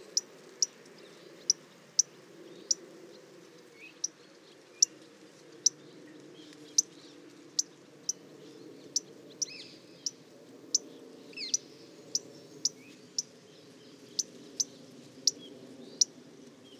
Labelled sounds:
Common Grasshopper Warbler (Locustella naevia)